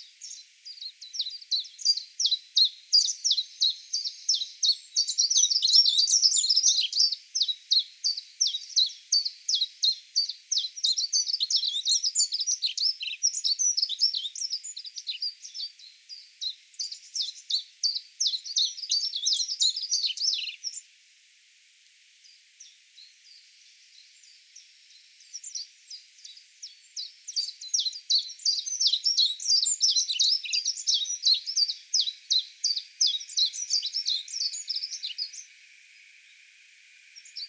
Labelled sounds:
Common Chiffchaff (Phylloscopus collybita)
- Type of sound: song